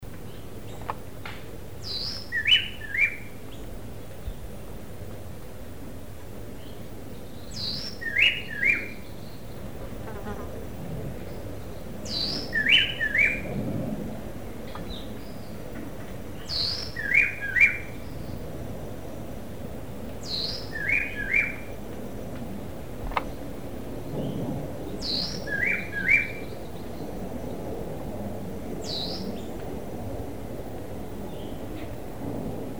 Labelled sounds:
White-breasted Wood Wren (Henicorhina leucosticta)
- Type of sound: song
- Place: Estacion La Pradera (parte alta), Municipio Don Matias, Antioquia, Colombia
- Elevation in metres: 1550
- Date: 2000-06-19 11:00